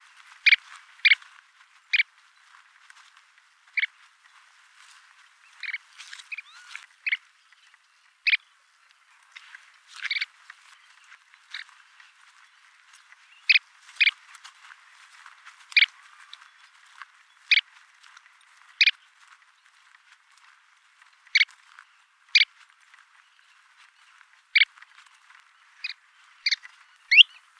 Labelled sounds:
Kentish Plover (Charadrius alexandrinus)
- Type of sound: alarm call, call, flight call
- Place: Letea, Comuna C. A. Rosetti, Județul Tulcea, Romania
- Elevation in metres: 0
- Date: 2014-05-08 16:30